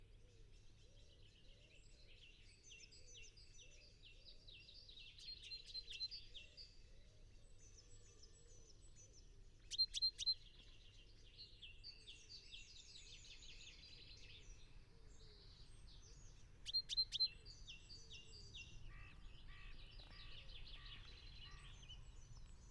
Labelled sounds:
Great Tit (Parus major)
- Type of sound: call
- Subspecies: newtoni
- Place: Ryedale District (near Helperthorpe), North Yorkshire, England, United Kingdom
- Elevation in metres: 80
- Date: 2018-04-13 04:58